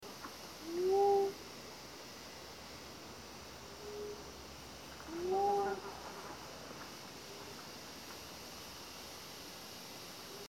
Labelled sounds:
Chiriqui Quail-Dove (Zentrygon chiriquensis)
- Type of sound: song
- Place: Las Cruces Biological Station, Puntarenas, Costa Rica
- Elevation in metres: 1200
- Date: 2019-02-13